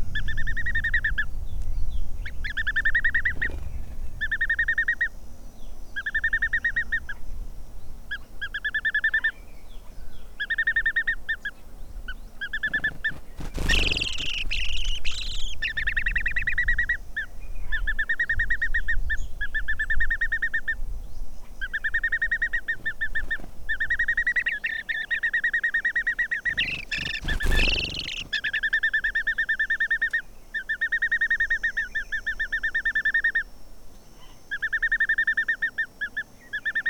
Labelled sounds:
Spot-flanked Barbet (Tricholaema lacrymosa)
- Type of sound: begging call